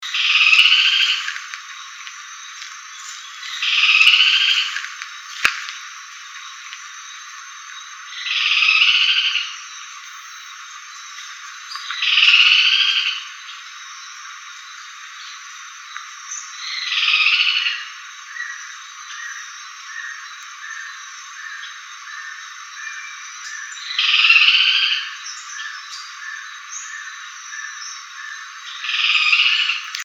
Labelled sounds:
Buff-throated Foliage-gleaner (Automolus ochrolaemus)
- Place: Virgen del Socorro, Alajuela, Costa Rica
- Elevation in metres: 850
- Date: 2023-02-03 12:30